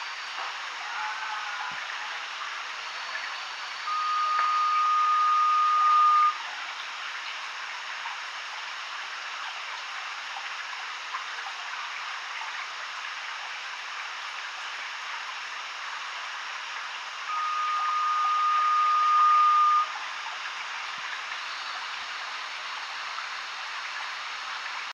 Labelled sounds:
Graceful Pitta (Erythropitta venusta)
- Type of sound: song